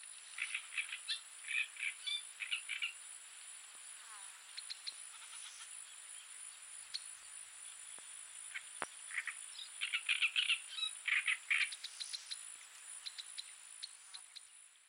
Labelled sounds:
Great Reed Warbler (Acrocephalus arundinaceus)
- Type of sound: song
- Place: Plaine du Sô, Abomey-Calavi, Benin
- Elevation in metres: 0
- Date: 2014-11-30 10:00